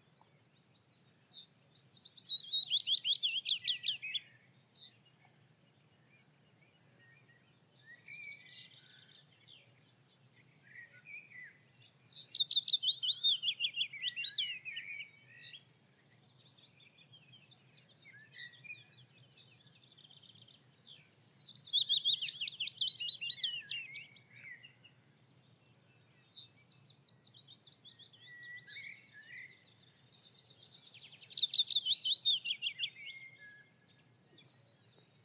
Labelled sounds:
Willow Warbler (Phylloscopus trochilus)
- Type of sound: song